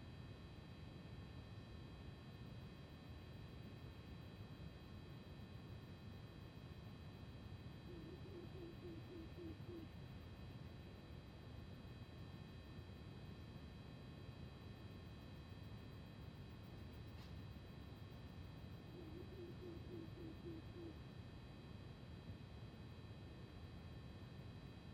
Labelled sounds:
Spectacled Imperial Pigeon (Ducula perspicillata)
- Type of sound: song